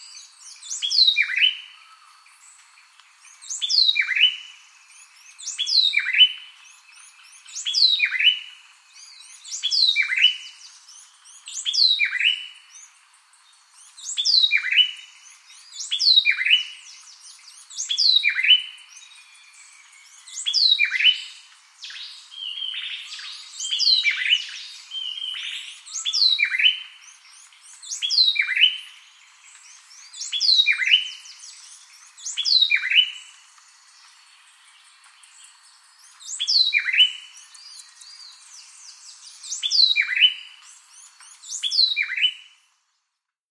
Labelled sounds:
Grey-breasted Wood Wren (Henicorhina leucophrys)
- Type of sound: song